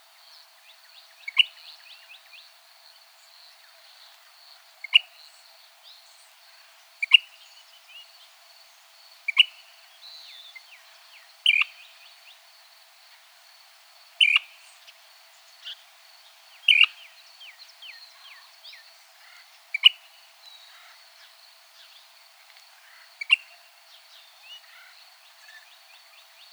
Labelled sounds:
Ash-throated Flycatcher (Myiarchus cinerascens)
- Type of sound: call